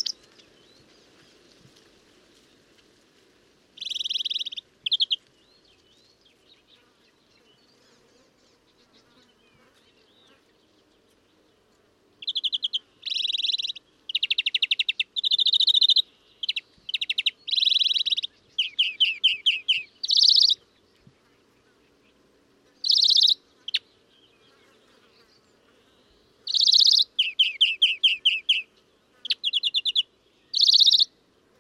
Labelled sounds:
European Greenfinch (Chloris chloris)
- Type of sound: song